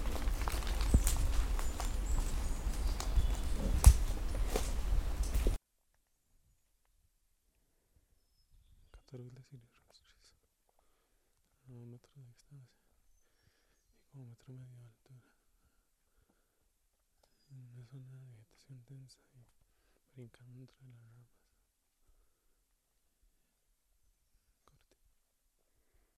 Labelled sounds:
Black-billed Nightingale-Thrush (Catharus gracilirostris)
- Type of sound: song